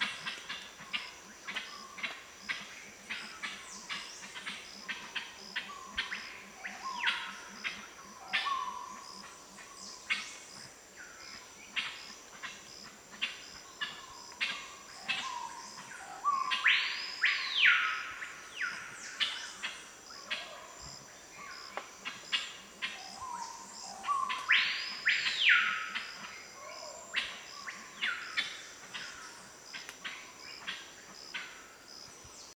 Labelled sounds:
Dark-winged Trumpeter (Psophia viridis)